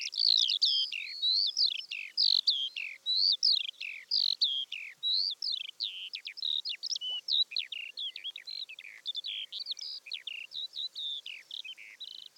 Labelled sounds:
Eurasian Skylark (Alauda arvensis)
- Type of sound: song